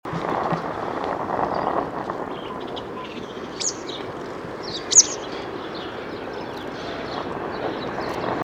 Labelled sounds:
Eastern Yellow Wagtail (Motacilla tschutschensis)
- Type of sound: call, flight call
- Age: juvenile
- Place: Loch of Wester, Cataibh, Scotland, United Kingdom
- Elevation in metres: 10
- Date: 2022-12-08 14:30
- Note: Flight calls of a vagrant first-winter Eastern Yellow Wagtail feeding in a farmyard at Loch of Wester